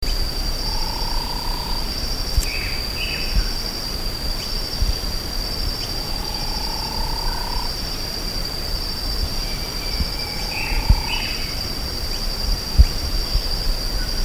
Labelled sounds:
White-breasted Tapaculo (Eleoscytalopus indigoticus)
- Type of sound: song
- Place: RPPN Prima Luna, Nova Trento, Santa Catarina, Brazil
- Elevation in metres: 350
- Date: 2009-12-21